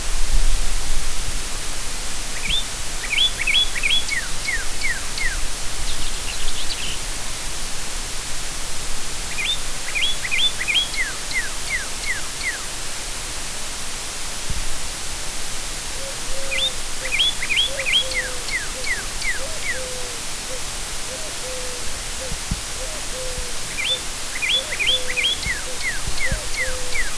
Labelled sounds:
Northern Cardinal (Cardinalis cardinalis)
- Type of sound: song
- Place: Rio Grand Village Store, Big Bend National Park, TX, United States
- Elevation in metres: 564
- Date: 2016-06-01 8:26
- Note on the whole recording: Recording edits: normalized to -1.0 db. Removed narration